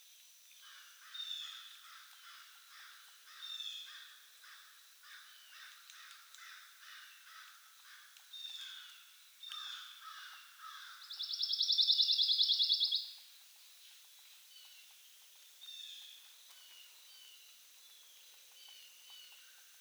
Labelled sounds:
Pine Warbler (Setophaga pinus)
- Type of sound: song
- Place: Summerton, Clarendon County, South Carolina, United States
- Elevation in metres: 20
- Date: 2016-10-02 00:00
- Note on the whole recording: One of numerous singing Pine Warblers at the site. EDIT: TIME IS OBVIOUSLY WRONG. I WILL TRY TO FIX THIS. I THINK IT WAS AROUND 10 IN THE MORNING